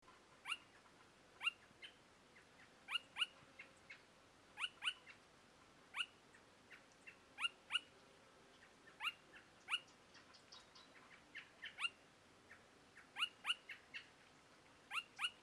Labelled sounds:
Blackish Tapaculo (Scytalopus latrans)
- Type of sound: song
- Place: Azuay, Ecuador
- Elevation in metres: 2900
- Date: 2014-10-18 06:30
- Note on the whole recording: At cattle ranch, fist only S. latrans with more species joining later in the recording, which was not modified